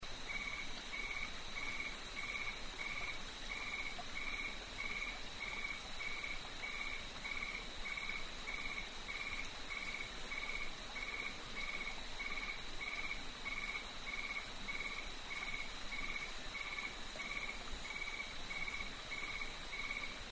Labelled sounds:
Tatama Tapaculo (Scytalopus alvarezlopezi)
- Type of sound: song
- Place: Galapagos Road, El Cairo / San Jose del Palmar, Valle del Cauca / Choco, W Andes, Colombia
- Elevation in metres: 1420
- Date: 2012-03-21 12:30